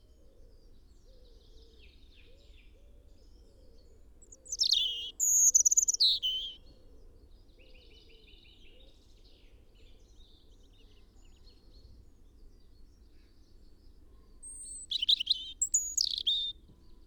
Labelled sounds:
European Robin (Erithacus rubecula)
- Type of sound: song